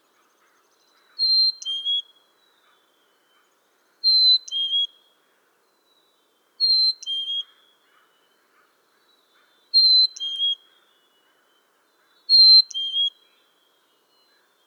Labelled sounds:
Black-capped Chickadee (Poecile atricapillus)
- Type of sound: song